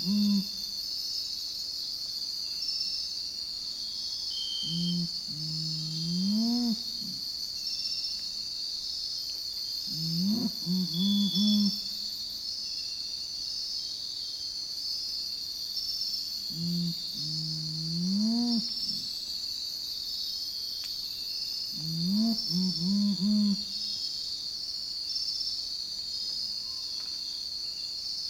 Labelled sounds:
Crestless Curassow (Mitu tomentosum)
- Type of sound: song